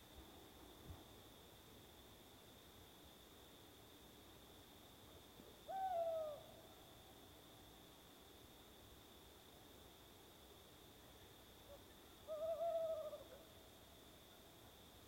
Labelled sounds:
Tawny Owl (Strix aluco)
- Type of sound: song